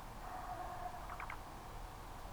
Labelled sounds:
Black-billed Cuckoo (Coccyzus erythropthalmus)
- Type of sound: nocturnal flight call
- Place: Elkins Park, PA, United States
- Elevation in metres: 60
- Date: 2020-05-14 22:08